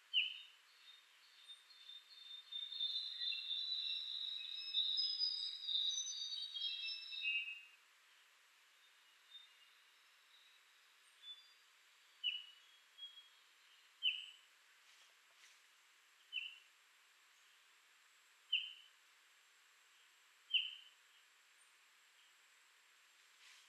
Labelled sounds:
Guatemalan Tyrannulet (Zimmerius vilissimus)
- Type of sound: call